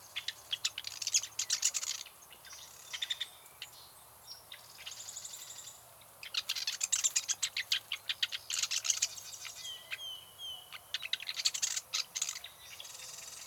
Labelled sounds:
Marsh Wren (Cistothorus palustris)
- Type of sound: subsong